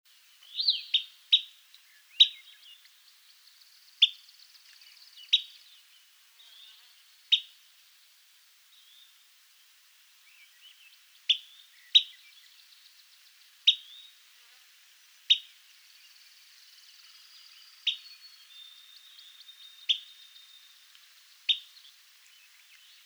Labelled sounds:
Alder Flycatcher (Empidonax alnorum)
- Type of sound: call, song
- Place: Luyben Mainline Access Road, Liard Highway, British Columbia, Canada
- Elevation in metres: 600
- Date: 2014-06-16 06:55
- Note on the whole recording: Individual No 5 recorded on this road (call), 2nd recording of this individual; the "elaenia-like" song phrase and regular calls from the pair that was mostly next to the prior recording pair and interacting with it; interval shortened at 1:45